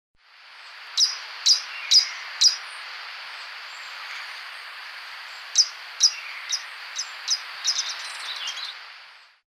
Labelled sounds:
Brown Violetear (Colibri delphinae)
- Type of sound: song
- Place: Pichincha: Mindo area, Ecuador
- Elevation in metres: 1400